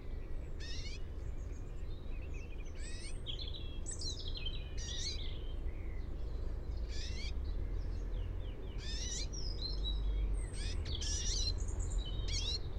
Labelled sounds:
Eurasian Siskin (Spinus spinus)